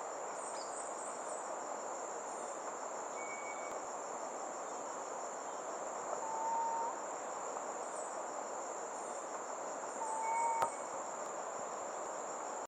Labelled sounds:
Green Broadbill (Calyptomena viridis)
- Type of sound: call
- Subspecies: siberu
- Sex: male
- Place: North Siberut, Kepulauan Mentawai, West Sumatra, Indonesia
- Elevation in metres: 50
- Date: 2019-08-24 08:02